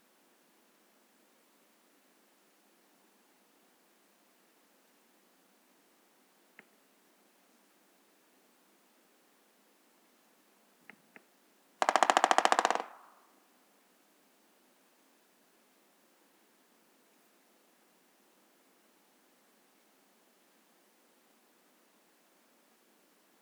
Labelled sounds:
Eurasian Three-toed Woodpecker (Picoides tridactylus)
- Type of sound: drumming